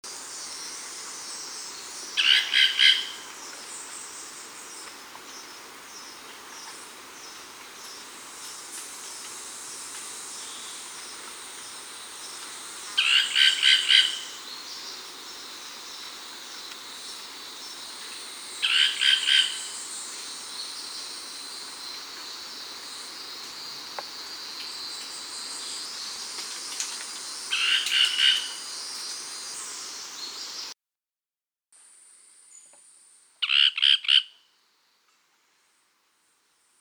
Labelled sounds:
Pernambuco Foliage-gleaner (Automolus lammi)
- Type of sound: song
- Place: Estação Ecológica de Murici, Alagoas, Brazil
- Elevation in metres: 110
- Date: 2001-11-12 13:32
- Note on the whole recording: humid forest - two birds vocalizing- natural and after playback